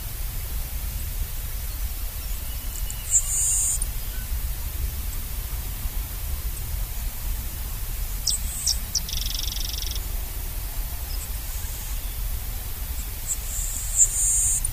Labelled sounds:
Sedge Wren (Cistothorus stellaris)